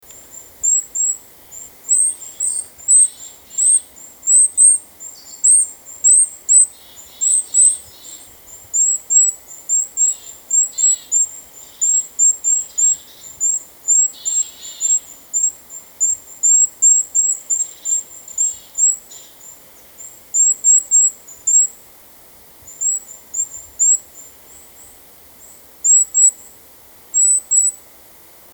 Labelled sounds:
Goldcrest (Regulus regulus)
- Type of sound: call
- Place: Furnes, Hosbjor, county of Hedmark, Norway
- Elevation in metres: 550
- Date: 2012-10-11